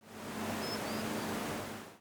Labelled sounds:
Common Sandpiper (Actitis hypoleucos)
- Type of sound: nocturnal flight call
- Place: Cordes-sur-Ciel, Tarn, Occitanie, France
- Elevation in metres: 280
- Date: 2021-08-06 05:10
- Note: High-pass filtered. r4r + mini pluggy em172 + parabolic